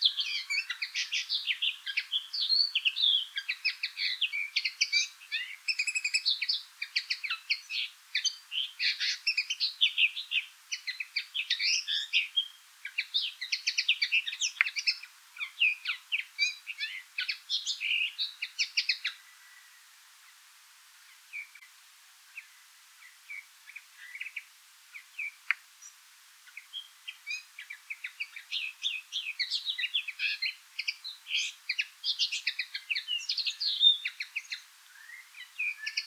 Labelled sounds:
Common Linnet (Linaria cannabina)
- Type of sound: song